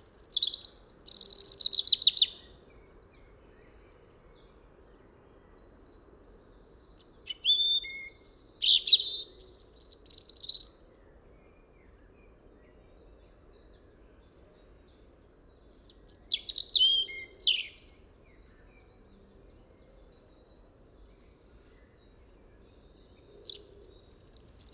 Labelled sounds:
European Robin (Erithacus rubecula)
- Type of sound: song